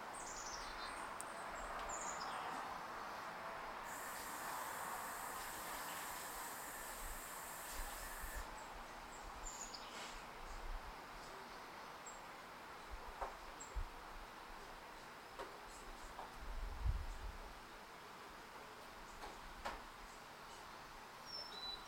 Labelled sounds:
Carolina Chickadee (Poecile carolinensis)